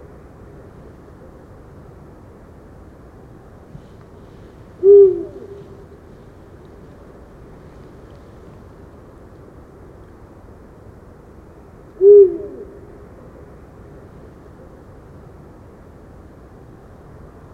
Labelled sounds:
Eurasian Eagle-Owl (Bubo bubo)
- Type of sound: song